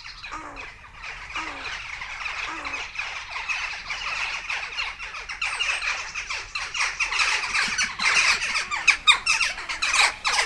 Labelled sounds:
Western Jackdaw (Coloeus monedula)
- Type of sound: call